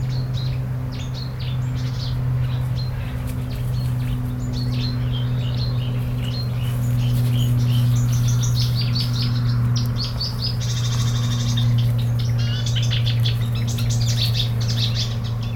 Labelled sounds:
Marsh Warbler (Acrocephalus palustris)
- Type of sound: song